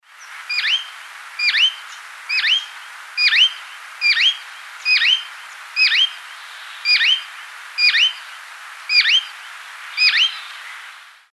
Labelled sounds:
Green-backed Becard (Pachyramphus viridis)
- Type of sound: song
- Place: Acambuco, Tartagal, Salta, Argentina
- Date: 2005-09-30